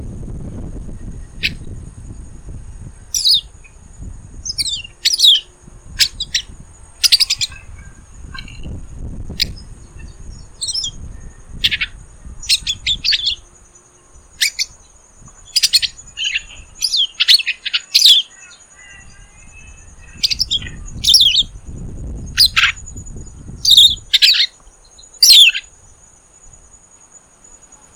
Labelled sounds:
Brown-and-yellow Marshbird (Pseudoleistes virescens)
- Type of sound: call
- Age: juvenile
- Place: Campeche, Florianópolis, Santa Catarina state, Brazil
- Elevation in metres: 300
- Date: 2016-01-01 08:30